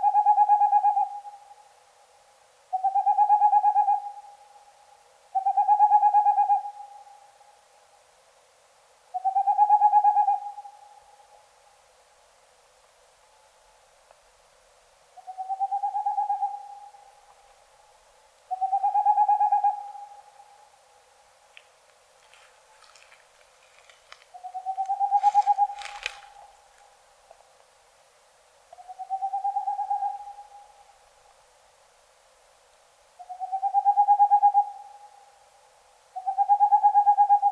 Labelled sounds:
Boreal Owl (Aegolius funereus)
- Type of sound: song